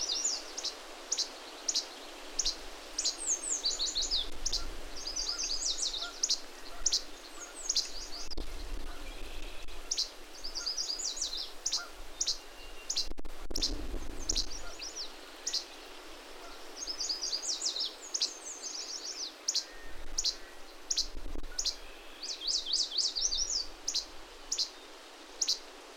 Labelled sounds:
American Yellow Warbler (Setophaga aestiva)